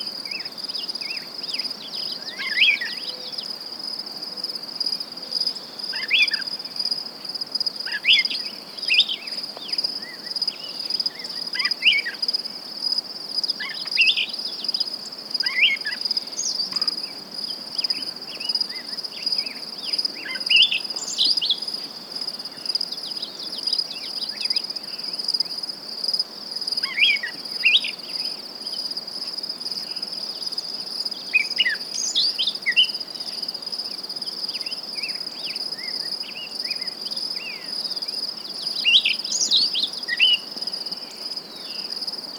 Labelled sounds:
Grey Catbird (Dumetella carolinensis)
- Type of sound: song